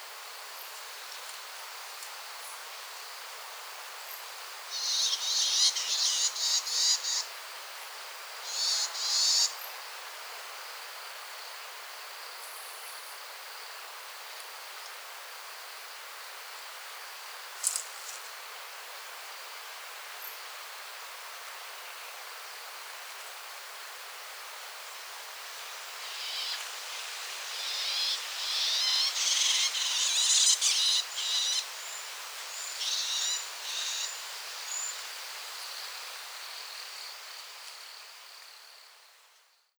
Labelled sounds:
Red-backed Shrike (Lanius collurio)
- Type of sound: call